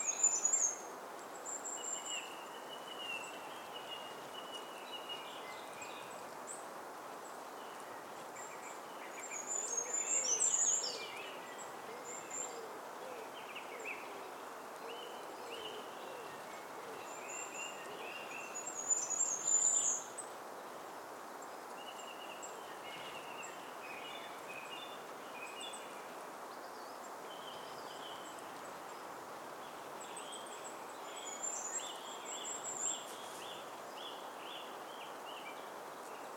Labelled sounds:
Goldcrest (Regulus regulus)
- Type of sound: song